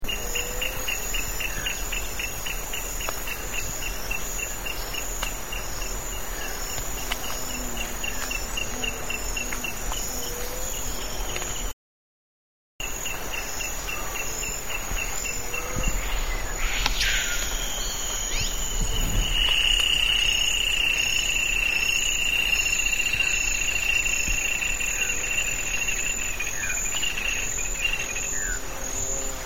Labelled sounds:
Russet-crowned Crake (Rufirallus viridis)
- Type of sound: song
- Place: Clearing at San Lorenzo, Riberalta, Beni, Bolivia
- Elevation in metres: 140
- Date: 1994-03-31 8:30